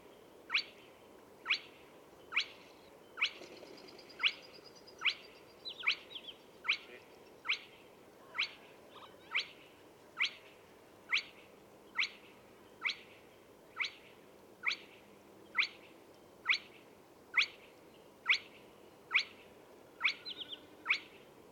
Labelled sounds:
Spotted Crake (Porzana porzana)
- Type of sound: song